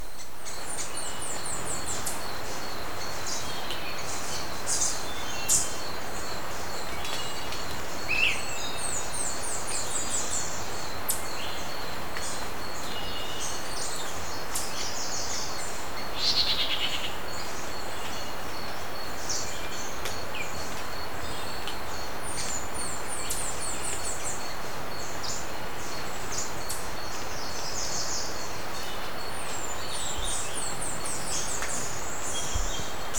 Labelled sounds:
Montane Woodcreeper (Lepidocolaptes lacrymiger)
- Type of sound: song
- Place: Colombia Parque Regional Barbas-Bremen, Filandia, Quindio. Sector Bremen-La Popa, Colombia
- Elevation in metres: 1800
- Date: 2007-11-04 09:10